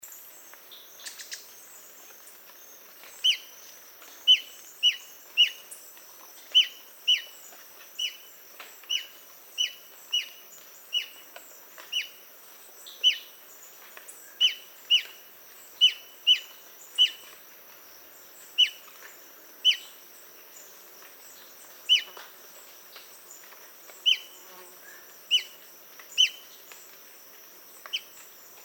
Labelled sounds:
Ferruginous Antbird (Drymophila ferruginea)
- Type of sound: call
- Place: Ubatuba, SP. Folha Seca, Brazil
- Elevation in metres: 10
- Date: 2006-03-12 09:27
- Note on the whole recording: humid forest - two birds, in canopy of 12 m high tree